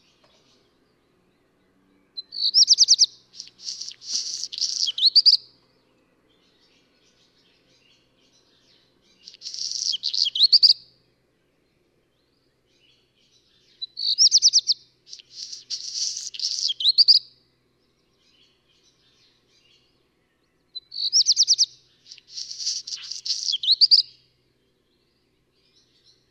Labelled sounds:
Black Redstart (Phoenicurus ochruros)
- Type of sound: song